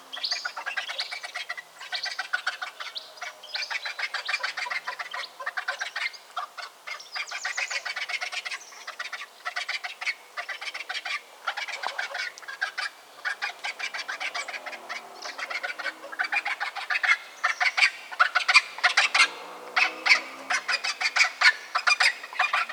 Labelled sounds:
Griffon Vulture (Gyps fulvus)
- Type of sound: call